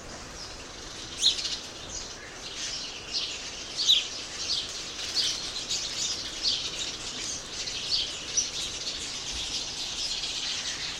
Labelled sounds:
House Sparrow (Passer domesticus)
- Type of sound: call